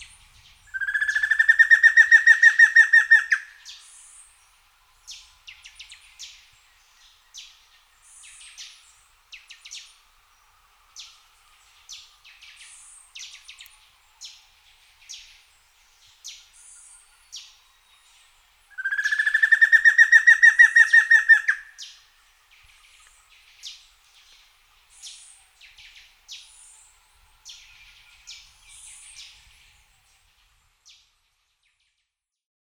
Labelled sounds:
Giant Antshrike (Batara cinerea)
- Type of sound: song